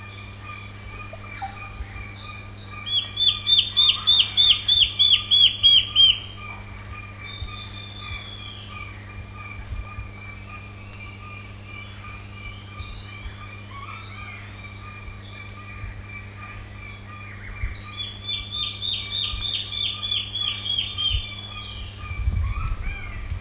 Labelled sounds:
Black-faced Antbird (Myrmoborus myotherinus)
- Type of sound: call
- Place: Peru Pantiacolla Lodge, Madre de Dios, Peru
- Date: 2001-10-09